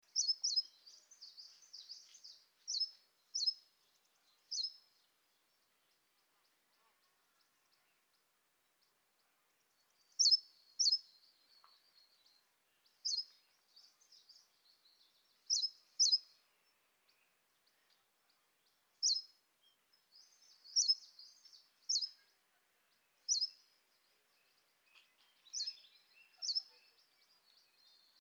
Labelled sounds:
Hume's Leaf Warbler (Phylloscopus humei)
- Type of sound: call
- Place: Yanzi Ya, Hubei Province Shen Nongjia NR, China
- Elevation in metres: 1900
- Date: 2023-05-12 12:02